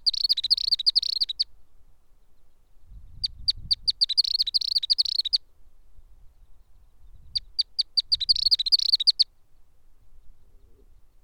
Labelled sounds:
Buff-winged Cinclodes (Cinclodes fuscus)
- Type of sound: song